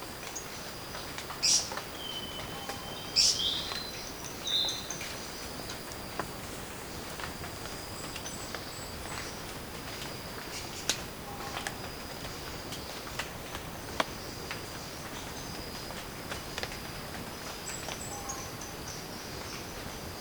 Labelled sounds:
White-whiskered Hermit (Phaethornis yaruqui)
- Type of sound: song